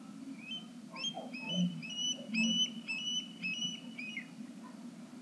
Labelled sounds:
Eurasian Stone-curlew (Burhinus oedicnemus)
- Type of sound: call
- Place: Finca Suertetierra, Spain
- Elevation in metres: 110
- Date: 2020-03-27 02:30